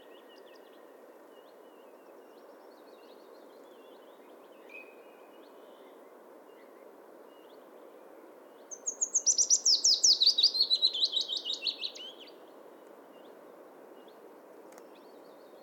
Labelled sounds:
Willow Warbler (Phylloscopus trochilus)
- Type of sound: song